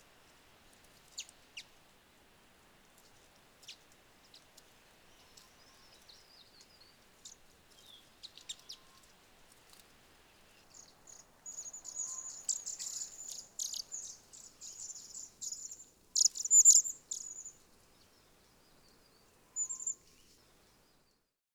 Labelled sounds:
White-throated Bushtit (Aegithalos niveogularis)
- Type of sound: call